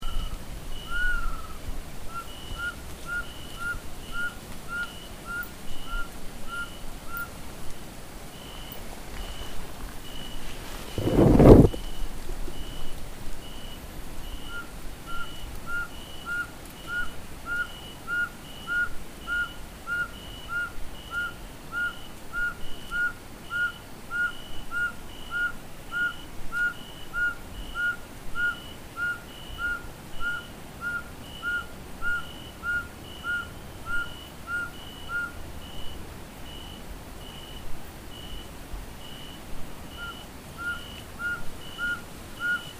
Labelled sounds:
Yungas Pygmy Owl (Glaucidium bolivianum)
- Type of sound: song
- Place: A 2 km al W de El Monolito, límite del PN Calilegua, Jujuy, Argentina
- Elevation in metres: 1800
- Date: 2013-01-29 21:00